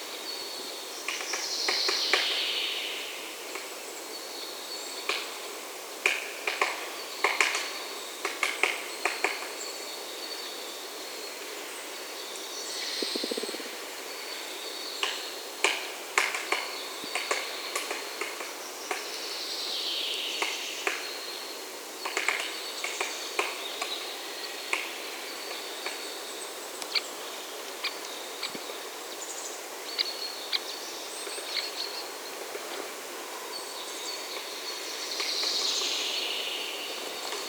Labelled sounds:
Great Spotted Woodpecker (Dendrocopos major)